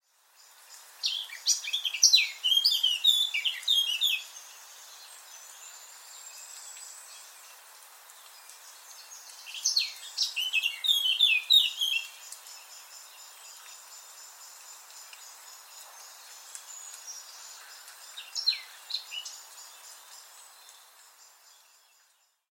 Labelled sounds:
Eurasian Blackcap (Sylvia atricapilla)
- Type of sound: song
- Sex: male
- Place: Sete Fontes, São Victor (near Braga) Braga, Portugal
- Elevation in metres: 220
- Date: 2022-05-31 09:26